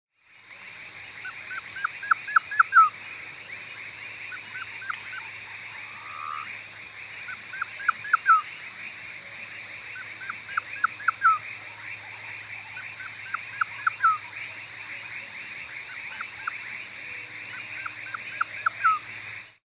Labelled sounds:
Least Nighthawk (Chordeiles pusillus)
- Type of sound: song
- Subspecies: esmeraldae
- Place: Sabanitas, Inirida, Guainia, Colombia
- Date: 2021-11-22 18:30